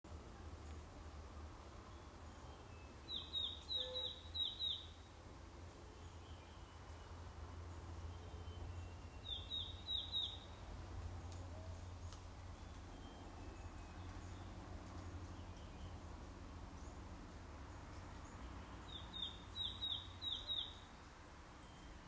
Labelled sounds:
Green-backed Tit (Parus monticolus)
- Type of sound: song
- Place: Lingbaoshan, Dali, Yunnan, China
- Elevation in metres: 2200
- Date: 2021-12-04 10:52